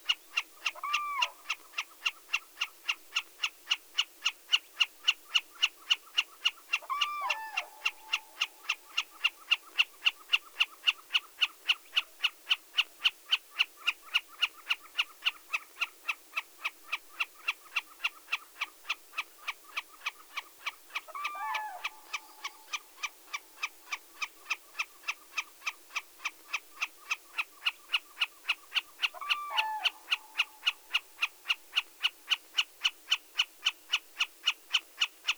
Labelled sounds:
Common Snipe (Gallinago gallinago)
- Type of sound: song